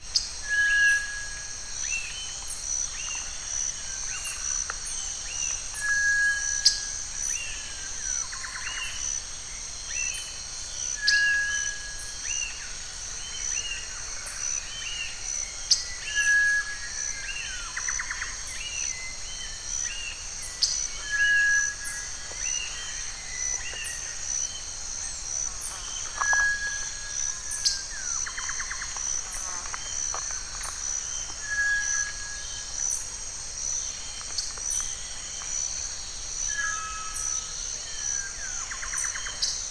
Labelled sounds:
Cinereous Tinamou (Crypturellus cinereus)
- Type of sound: ID certainty 100%. (Archiv. tape 353 side B track 30 seq. A)